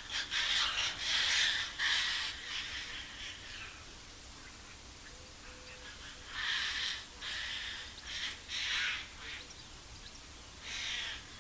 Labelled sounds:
European Roller (Coracias garrulus)
- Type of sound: call